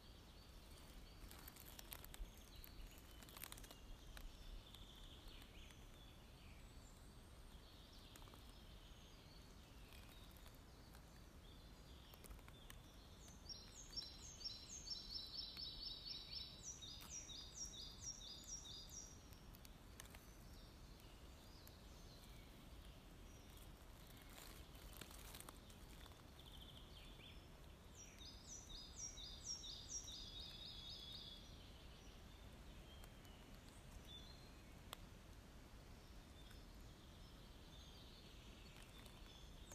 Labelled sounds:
Red-breasted Flycatcher (Ficedula parva)
- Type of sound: song